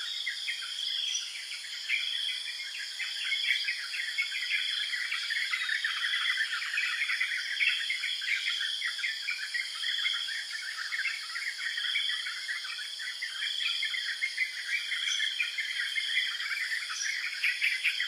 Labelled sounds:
Yellow-vented Bulbul (Pycnonotus goiavier)
- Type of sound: song